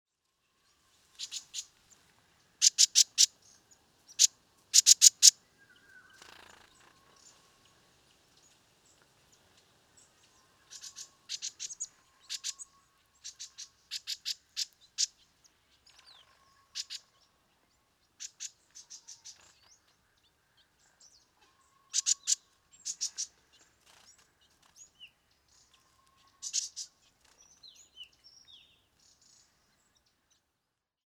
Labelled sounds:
Green-backed Tit (Parus monticolus)
- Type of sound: call
- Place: Cloud's End, Uttarakhand, India
- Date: 2019-04-18 5:54